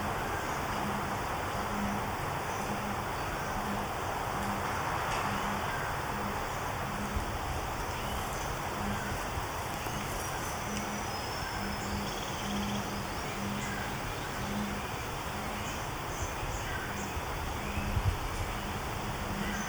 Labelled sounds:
Red-ruffed Fruitcrow (Pyroderus scutatus)
- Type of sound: call